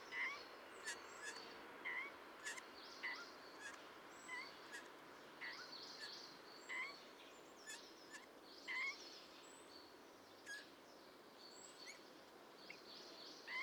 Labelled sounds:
Eurasian Bullfinch (Pyrrhula pyrrhula)